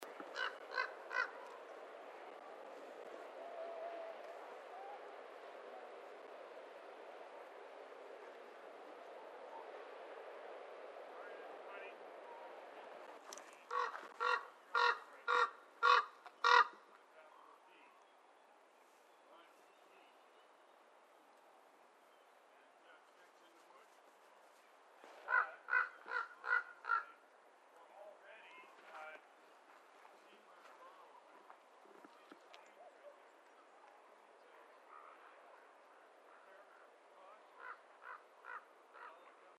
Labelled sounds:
Northern Raven (Corvus corax)
- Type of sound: call
- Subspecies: clarionensis
- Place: Isla San Benito Oeste, Baja California, Mexico
- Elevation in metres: 10
- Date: 2019-02-09 08:28